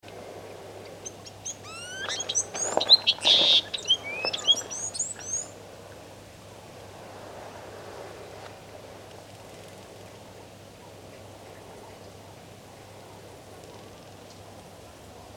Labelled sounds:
Blue Waxbill (Uraeginthus angolensis)
- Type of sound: song
- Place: Hoedspruit, South Africa
- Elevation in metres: 550
- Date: 2020-03-23 09:00